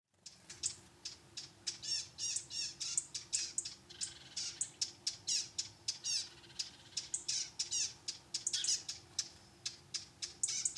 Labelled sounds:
Eurasian Blackcap (Sylvia atricapilla)
- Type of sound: alarm call
- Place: Cordes-sur-Ciel, Tarn, Occitanie, France
- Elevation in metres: 280
- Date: 2022-12-11 07:50